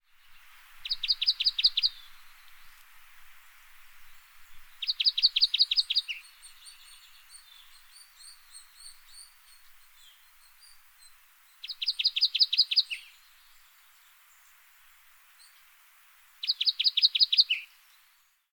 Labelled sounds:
Olive Warbler (Peucedramus taeniatus)
- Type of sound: song
- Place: Rustler Park, Chiricahua Mountains, Cochise County, Arizona, United States
- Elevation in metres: 2570
- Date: 2007-07-06 08:59